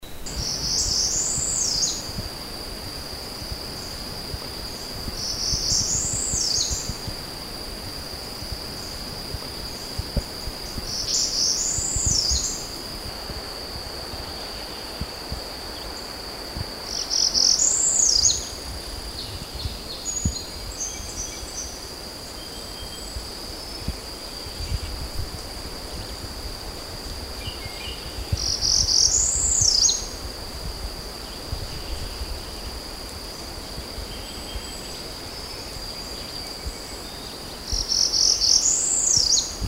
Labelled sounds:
Northern Parula (Setophaga americana)
- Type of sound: song
- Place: Knoxville, Tennessee, United States
- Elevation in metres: 100
- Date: 2009-04-21